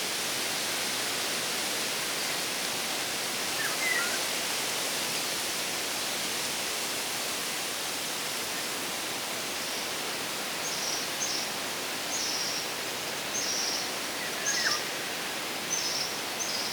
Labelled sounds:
Eurasian Golden Oriole (Oriolus oriolus)
- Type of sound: song